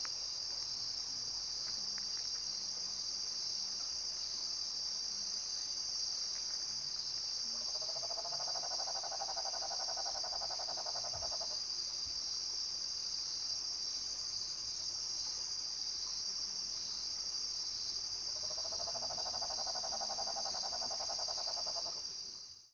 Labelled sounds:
Long-tufted Screech Owl (Megascops sanctaecatarinae)
- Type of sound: song